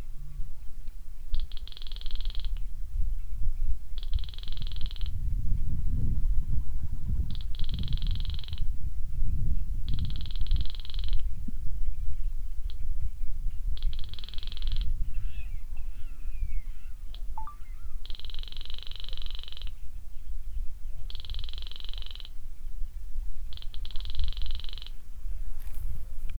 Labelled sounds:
Baillon's Crake (Zapornia pusilla)
- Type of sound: song